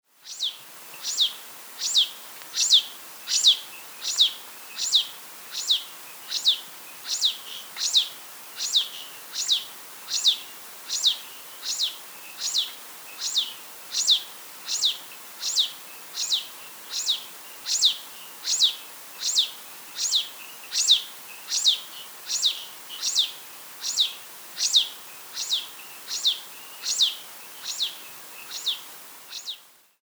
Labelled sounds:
Hooded Mountain Tanager (Buthraupis montana)
- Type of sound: dawn song
- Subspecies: cucullata
- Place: Esmeraldas: Cayapachupa, Cordillera de Toisán, Cotacachi-Cayapas Ecological Reserve, Ecuador
- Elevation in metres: 3100